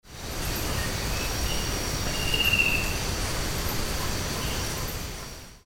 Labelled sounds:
Chestnut-breasted Cuckoo (Cacomantis castaneiventris)
- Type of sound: song
- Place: Baia River headwaters, Southern Highlands Province, Papua New Guinea
- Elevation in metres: 1400
- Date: 2008-02-08 9:00